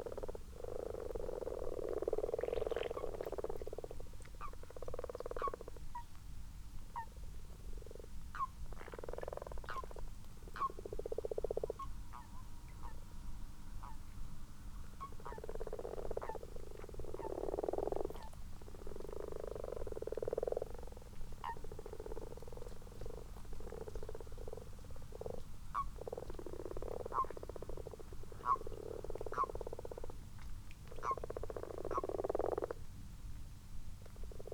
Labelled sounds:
Common Frog (Rana temporaria)
- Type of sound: advertisement call